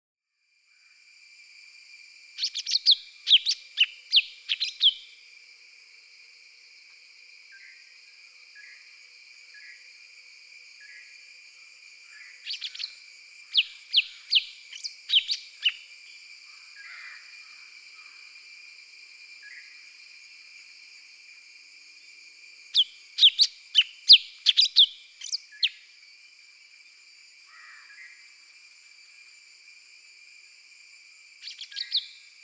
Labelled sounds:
Golden-fronted Leafbird (Chloropsis aurifrons)
- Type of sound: song
- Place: Thattekad--The Hornbill Camp, Ernakulam County, Kerala, India
- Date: 2017-04-12 6:00